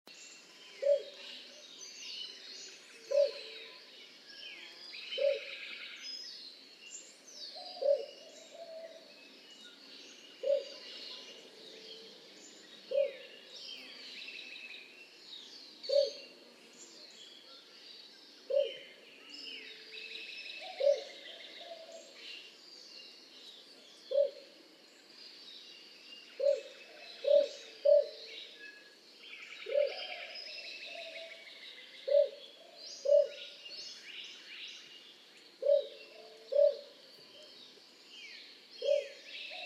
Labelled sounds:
Russet-crowned Motmot (Momotus mexicanus)
- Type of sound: call
- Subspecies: vanrossemi
- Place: Arroyo Uvalama, Álamos, Sonora, Mexico
- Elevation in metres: 400
- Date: 2019-07-27 05:28
- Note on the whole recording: one on mic, another off to the side, at the end the two moving some distance away together; resumed after interval shortened at 1:50; interval shortened again at 4:01